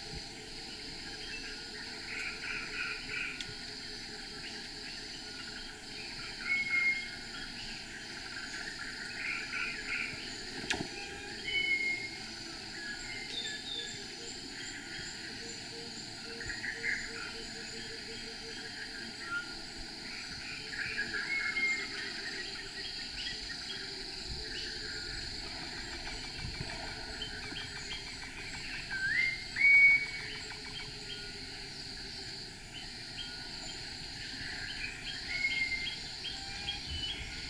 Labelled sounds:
Tanzanian Illadopsis (Illadopsis distans)
- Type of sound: song